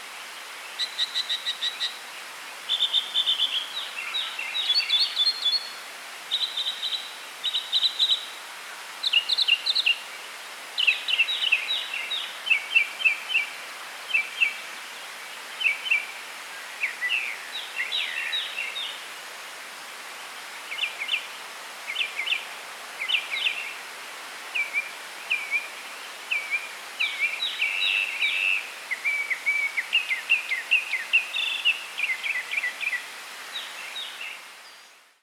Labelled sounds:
Northern Mockingbird (Mimus polyglottos)
- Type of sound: song